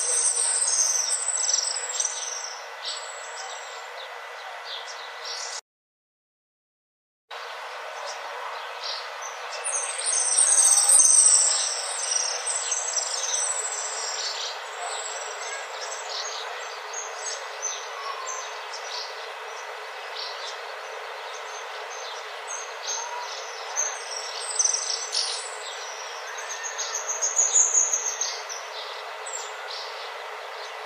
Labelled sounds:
Little Swift (Apus affinis)
- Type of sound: flight call